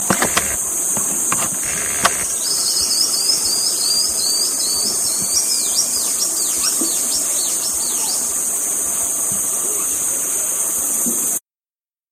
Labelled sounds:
Dusky-backed Jacamar (Brachygalba salmoni)
- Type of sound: song
- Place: Darien, Paya town, Panama
- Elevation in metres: 100
- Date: 2012-12-12 16:30
- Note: The forest around Paya Village is second growth. The bird was seen perched along a gallery forest